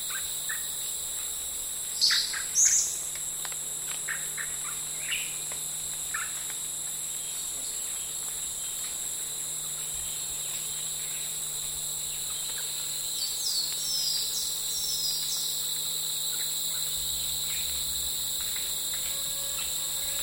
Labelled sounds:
Asian Red-eyed Bulbul (Pycnonotus brunneus)
- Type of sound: call